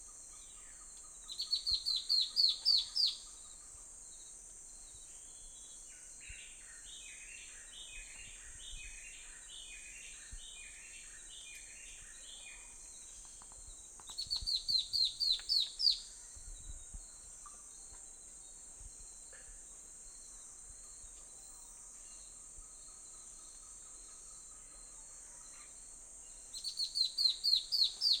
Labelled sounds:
Black-throated Antbird (Myrmophylax atrothorax)
- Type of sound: song
- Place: nr Cumaceba Lodge, S bank Amazon River, Peru
- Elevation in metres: 100
- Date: 2018-05-14 10:00